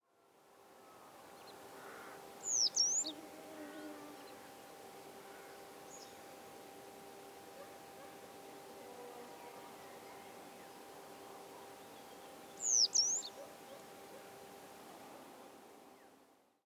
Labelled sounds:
Western Yellow Wagtail (Motacilla flava)
- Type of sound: song
- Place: Gmina Goniądz (near Wroceń), Powiat moniecki, Podlaskie, Poland
- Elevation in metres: 120
- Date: 2021-07-16 05:30